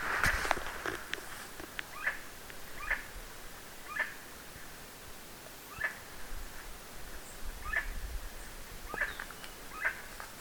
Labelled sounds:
Colombian Chachalaca (Ortalis columbiana)
- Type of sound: call